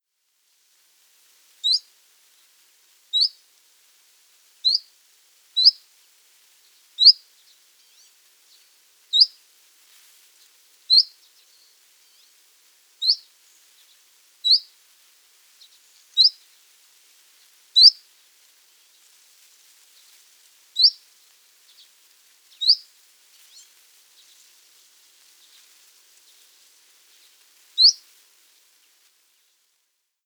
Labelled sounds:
Common Chiffchaff (Phylloscopus collybita)
- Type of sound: call
- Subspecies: collybita
- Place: Schiermonnikoog, Schiermonnikoog, Friesland, Netherlands
- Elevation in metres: 0
- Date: 2018-10-21 09:00